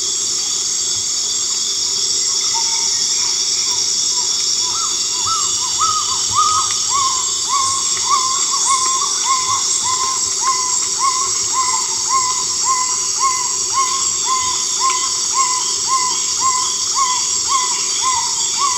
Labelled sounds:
Black-tailed Trogon (Trogon melanurus)
- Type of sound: song